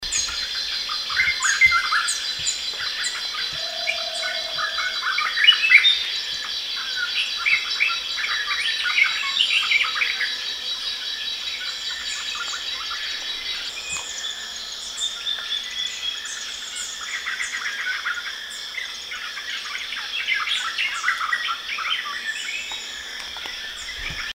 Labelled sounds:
Little Greenbul (Eurillas virens)
- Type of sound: call, song
- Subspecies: virens
- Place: Korup National Park, Cameroon
- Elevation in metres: 100
- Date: 2012-03-30